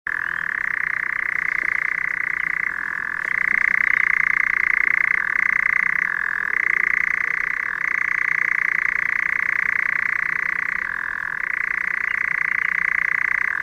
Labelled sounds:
European Nightjar (Caprimulgus europaeus)
- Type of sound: song
- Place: Karlshamn, Blekinge län, Sweden
- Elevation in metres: 40
- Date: 2014-06-15 22:00